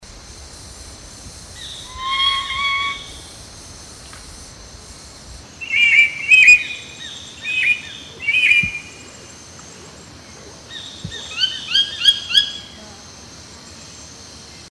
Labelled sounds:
Yellow-bibbed Lory (Lorius chlorocercus)
- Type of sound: call
- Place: Mt Austen, Guadalcanal, Solomon Islands
- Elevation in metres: 360
- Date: 2006-12-12 08:00
- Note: Tape ref. A 290, 300-302